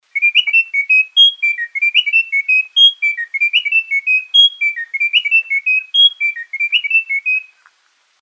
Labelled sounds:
Munchique Wood Wren (Henicorhina negreti)
- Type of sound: song
- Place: La Eme, Urrao, Antioquia, Colombia
- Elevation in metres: 2700
- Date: 2013-03-23